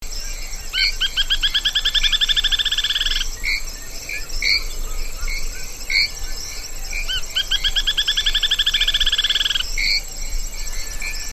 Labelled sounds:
Cinereous-breasted Spinetail (Synallaxis hypospodia)
- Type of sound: song
- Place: Mata Ombrofila TO-226, Nova Olinda, Tocantins, Brazil
- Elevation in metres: 310
- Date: 2009-10-10
- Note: more details in article submetted